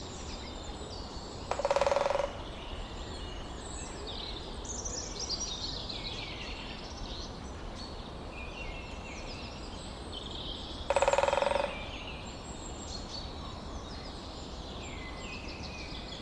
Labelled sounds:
Great Spotted Woodpecker (Dendrocopos major)
- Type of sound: drumming
- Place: Ligugé, Vienne, Nouvelle-Aquitaine, France
- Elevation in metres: 110
- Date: 2018-03-10 08:00
- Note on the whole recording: In a park surrounded by woods